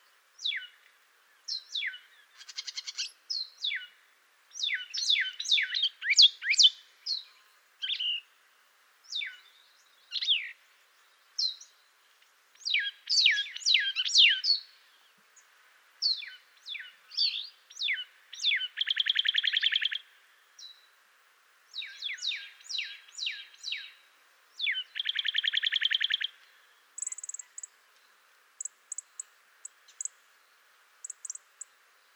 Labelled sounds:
Northern Cardinal (Cardinalis cardinalis)